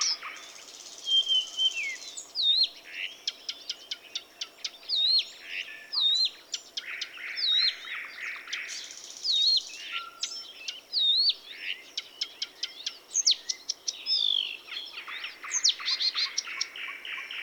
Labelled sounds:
Blyth's Reed Warbler (Acrocephalus dumetorum)